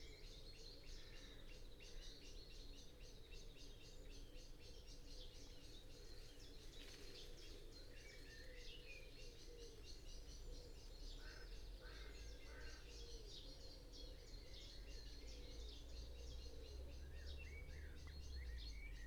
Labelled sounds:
Eurasian Blackcap (Sylvia atricapilla)
- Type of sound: song